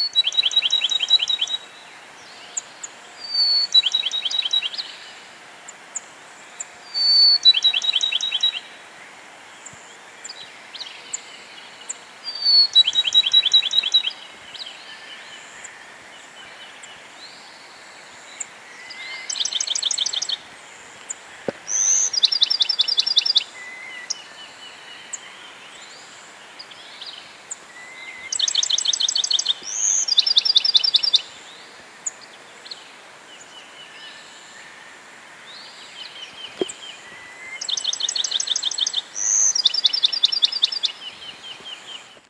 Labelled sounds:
Bachman's Sparrow (Peucaea aestivalis)
- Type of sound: song